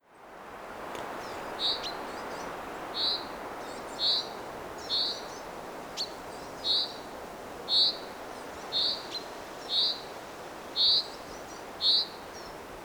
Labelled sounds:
Common Chaffinch (Fringilla coelebs)
- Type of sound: call
- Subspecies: coelebs
- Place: Saint-Agnan-en-Vercors, Drôme, Rhône-Alpes, France
- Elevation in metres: 1500
- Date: 2015-06-19 16:30